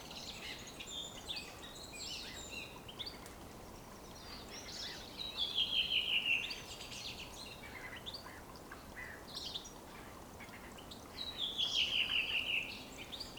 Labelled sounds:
Redwing (Turdus iliacus)
- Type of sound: song